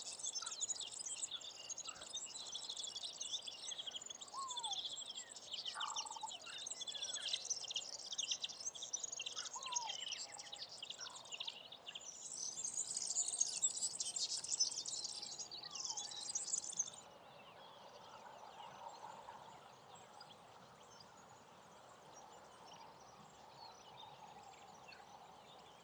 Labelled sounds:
Black-bellied Sandgrouse (Pterocles orientalis)